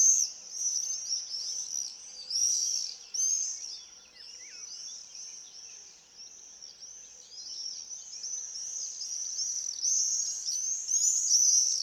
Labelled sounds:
Common Swift (Apus apus)
- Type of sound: flight call